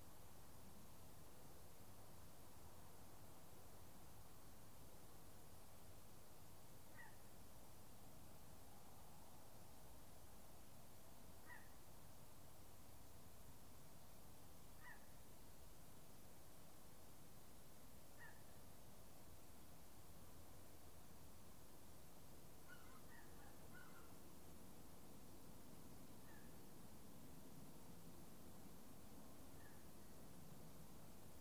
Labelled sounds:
Greater White-fronted Goose (Anser albifrons)
- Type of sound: nocturnal flight call